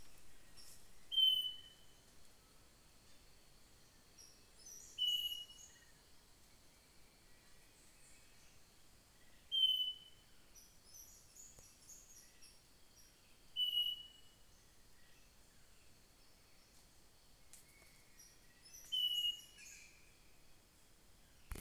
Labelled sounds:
Southern Nightingale-Wren (Microcerculus marginatus)
- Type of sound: song
- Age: adult
- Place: Camino de los Españoles, (near Curimagua), Petit, Falcón, Venezuela
- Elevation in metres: 950
- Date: 2023-03-05 09:00